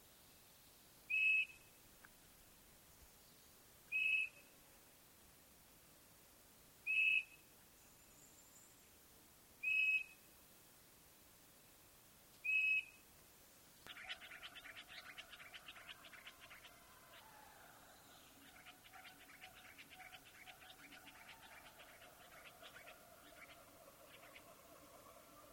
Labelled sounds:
Sumatran Wren-Babbler (Napothera albostriata)